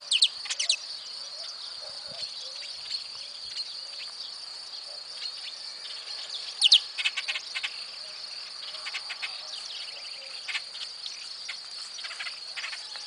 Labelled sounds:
Brown-and-yellow Marshbird (Pseudoleistes virescens)
- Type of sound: song
- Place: Garopaba, Santa Catarina, Brazil
- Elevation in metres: 10
- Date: 2012-10-13 06:51